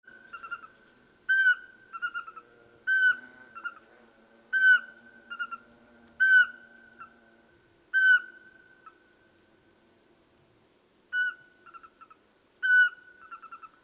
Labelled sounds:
Eurasian Pygmy Owl (Glaucidium passerinum)
- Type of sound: call, song
- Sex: female, male
- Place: Bengtstorp, Götarshemmet Tibro Västergötland, Sweden
- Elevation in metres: 180
- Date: 2014-09-30 19:04
- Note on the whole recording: Song and hoarse call from male and high pitch call from female. European hornet in background